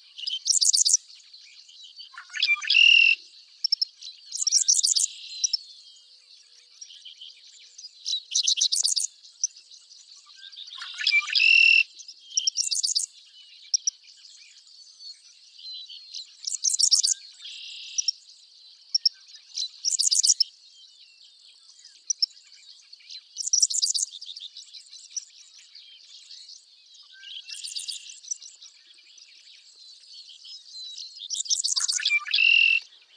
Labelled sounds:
Dickcissel (Spiza americana)
- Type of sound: song